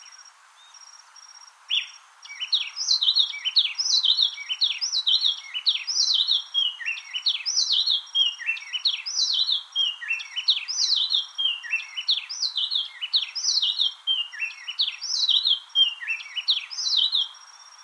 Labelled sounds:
Fawn-breasted Wren (Cantorchilus guarayanus)
- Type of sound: song
- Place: Jardin Botanico Santa Cruz, Bolivia
- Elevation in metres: 400
- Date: 2015-05-02 08:00